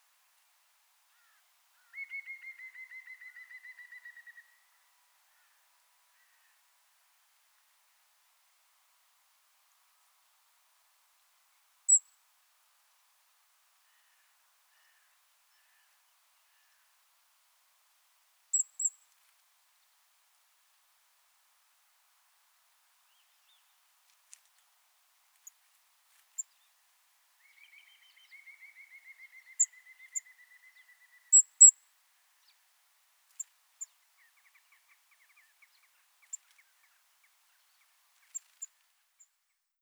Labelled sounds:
Common Firecrest (Regulus ignicapilla)
- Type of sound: call